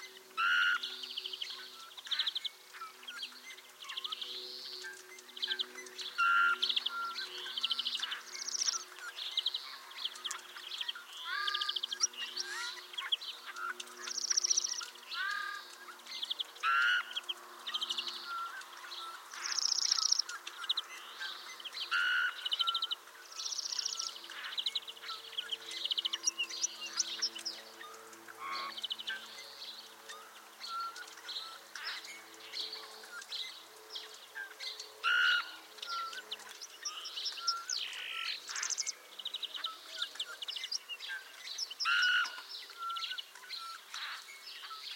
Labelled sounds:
Eurasian Bullfinch (Pyrrhula pyrrhula)
- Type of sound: song